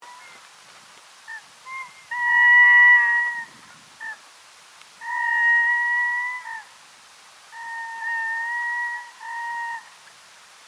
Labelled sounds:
Great Grebe (Podiceps major)
- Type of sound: call
- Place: El Duraznillo, Sarmiento, Chubut, Argentina
- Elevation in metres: 280
- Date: 2018-02-10 12:00
- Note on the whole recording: From emergent grasses in marshy area on edge of large lake, about 100ft away